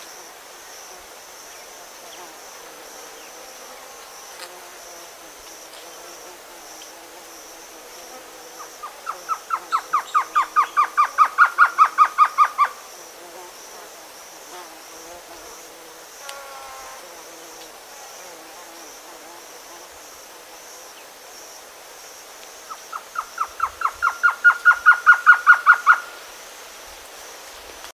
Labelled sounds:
Blue-crowned Trogon (Trogon curucui)